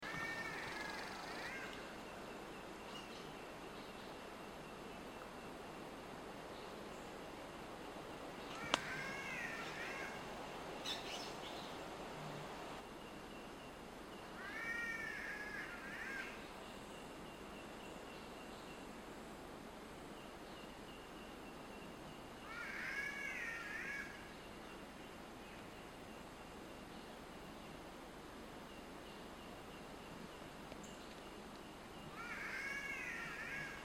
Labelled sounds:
Green Catbird (Ailuroedus crassirostris)
- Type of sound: call
- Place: O'Reilly's Rainforest Retreat, Lamington National Park, Queensland, Australia
- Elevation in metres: 900
- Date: 2016-12-23 15:45
- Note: A bird calling near the Python Rock Track